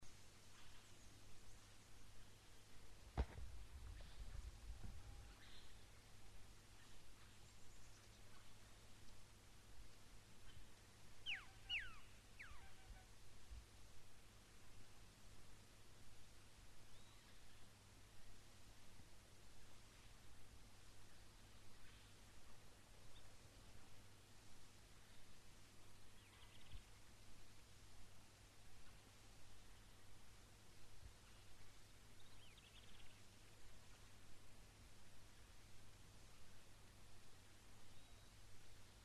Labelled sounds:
White-tailed Shrike-Tyrant (Agriornis albicauda)
- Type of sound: call
- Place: above Hacienda Limon, Maranon Valley, Peru
- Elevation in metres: 2500
- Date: 2006-06-22 09:00